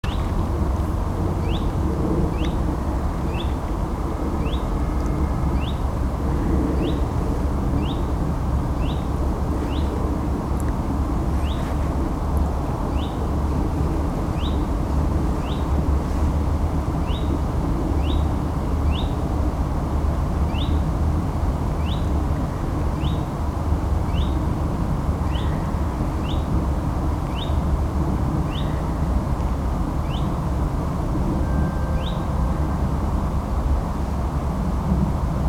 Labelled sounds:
Common Chiffchaff (Phylloscopus collybita)
- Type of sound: call
- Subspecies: abietinus
- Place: Botanicheskiy sad (near Cheboksary), Gorod Cheboksary, Chuvashia, Russian Federation
- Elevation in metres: 170
- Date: 2019-08-05 08:00